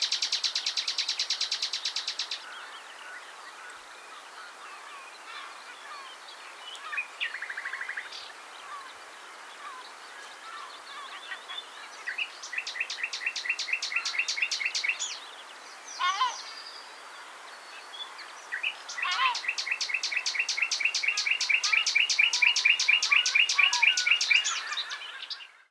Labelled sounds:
Common Nightingale (Luscinia megarhynchos)
- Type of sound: song